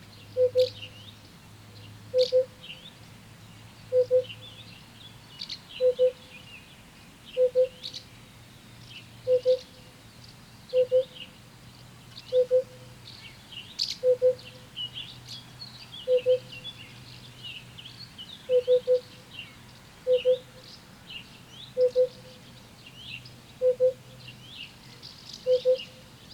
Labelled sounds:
Eurasian Hoopoe (Upupa epops)
- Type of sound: song